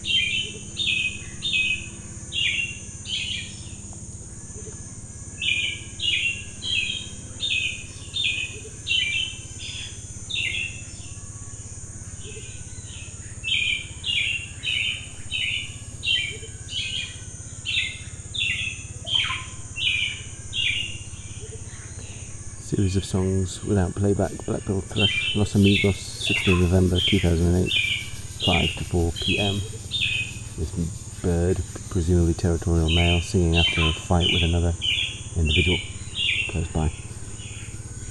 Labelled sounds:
Black-billed Thrush (Turdus ignobilis)
- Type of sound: song